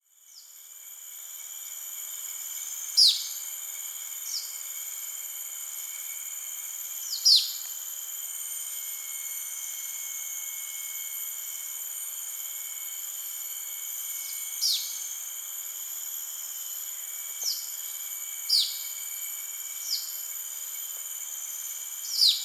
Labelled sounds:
Lesser Green Leafbird (Chloropsis cyanopogon)
- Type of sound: call
- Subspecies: cyanopogon
- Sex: female
- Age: juvenile
- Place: Panti Bird Sanctuary, Johor, Malaysia
- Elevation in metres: 10
- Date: 2022-08-07 12:30